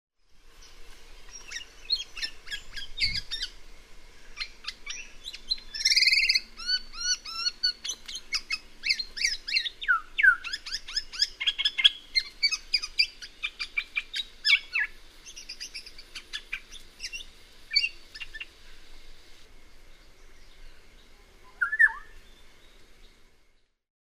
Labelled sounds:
Black-winged Oriole (Oriolus nigripennis)